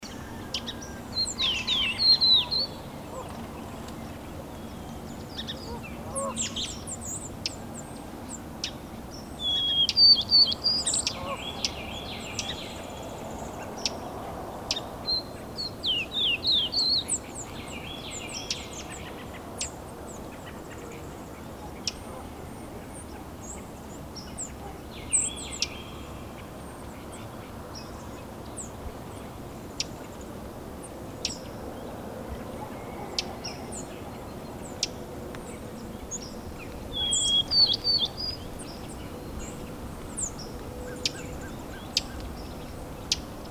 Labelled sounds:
Red Fox Sparrow (Passerella iliaca)
- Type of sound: call, song
- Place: Seven Islands Wildlife Refuge, Knoxville, Tennessee, United States
- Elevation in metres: 200
- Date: 2011-10-26
- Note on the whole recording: Some atempted song with White-crowned Sparrow singing close by